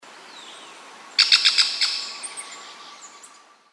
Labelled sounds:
Squirrel Cuckoo (Piaya cayana)
- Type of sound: call
- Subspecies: pallescens
- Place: Boa Nova, BA - wet forest, Brazil
- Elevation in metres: 825
- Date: 2001-11-08 09:46